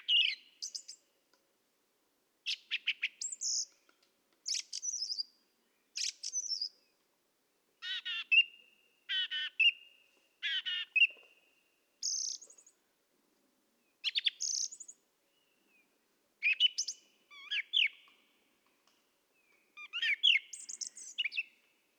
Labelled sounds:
Song Thrush (Turdus philomelos)
- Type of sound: song